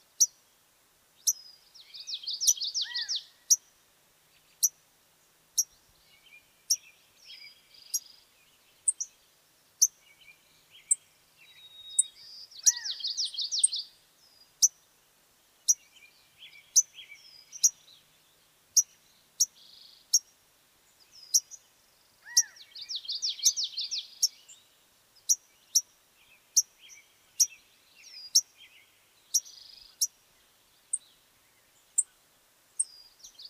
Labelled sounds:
White-crowned Sparrow (Zonotrichia leucophrys)
- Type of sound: call